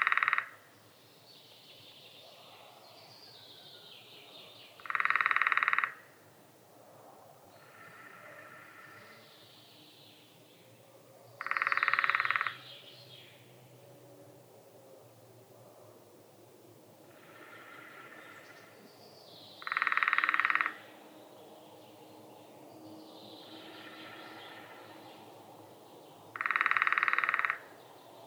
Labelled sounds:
Lesser Spotted Woodpecker (Dryobates minor)
- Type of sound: drumming